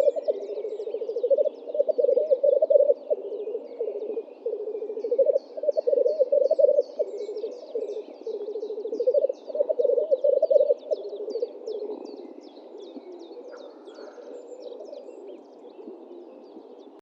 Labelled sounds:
Black Grouse (Lyrurus tetrix)
- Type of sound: song